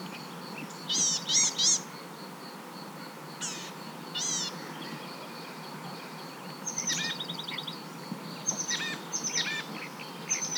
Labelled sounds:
Oak Titmouse (Baeolophus inornatus)